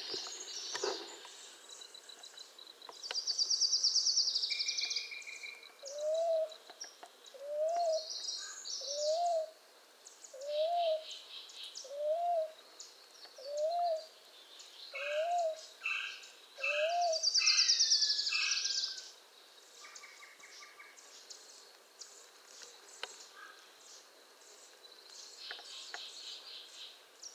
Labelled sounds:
Common Ground Dove (Columbina passerina)
- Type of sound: song